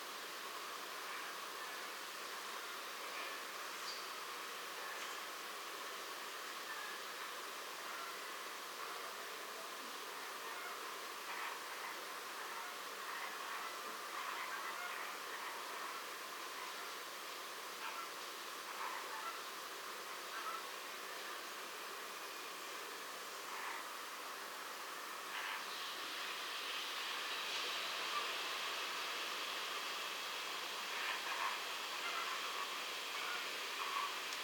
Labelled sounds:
Greater Flamingo (Phoenicopterus roseus)
- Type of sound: nocturnal flight call
- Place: Plaça Vila VNG - Catalunya, Spain
- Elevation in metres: 20
- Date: 2021-04-22 23:39